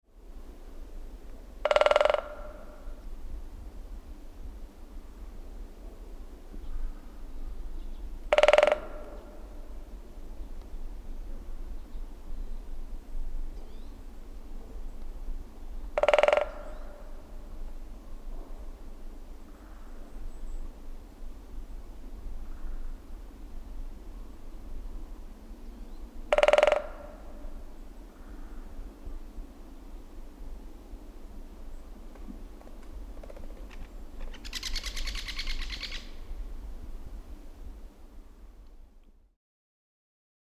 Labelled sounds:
Great Spotted Woodpecker (Dendrocopos major)
- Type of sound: aggression call, call, drumming, wing beats
- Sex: female
- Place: Gmina Lipowiec Kościelny (near Cegielnia Lewicka), mławski, mazowieckie, Poland
- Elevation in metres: 160
- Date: 2017-02-01 09:30
- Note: Recordings (XC351729, XC351730, XC351731, XC352238, XC352369, XC352430, XC352433,XC352434, XC352436, XC352438, XC352439, XC354837, XC354838, XC354839, XC354840, XC354841, XC354842, XC354843) made in the winter territory of Great Spotted Woodpecker pair. Centre of the territory is a group of eight poplars in a coniferous forest (pine and larch) with addition of birches and willows. In poplars two hollows can be found. One male and two-three femals are observed in the territory. One of the females is a territorial female, she is accepted by the male (drumming and defending territory together). Female (probably intruder) drumming on a dry poplar branch. 0:32.2 – Another female arriving (probably territorial) and drives away the drumming one